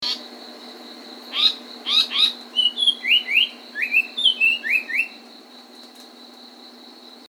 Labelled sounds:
Japanese Paradise Flycatcher (Terpsiphone atrocaudata)
- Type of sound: song
- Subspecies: illex
- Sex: male
- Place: Yuwandake area, Amami Island, Japan
- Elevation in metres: 550
- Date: 2013-06-16 10:02
- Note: Same male as XC155992